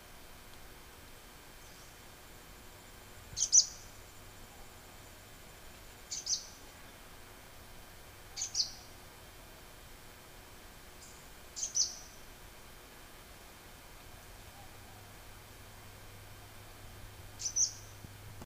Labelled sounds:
Grey-breasted Prinia (Prinia hodgsonii)
- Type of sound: call